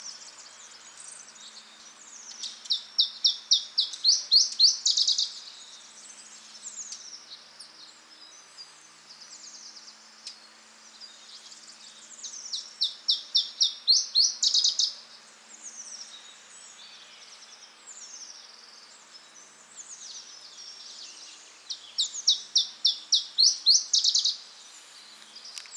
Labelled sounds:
Iberian Chiffchaff (Phylloscopus ibericus)
- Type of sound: song
- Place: Estella, Navarra, Spain
- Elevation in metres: 420
- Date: 2018-04-04 13:00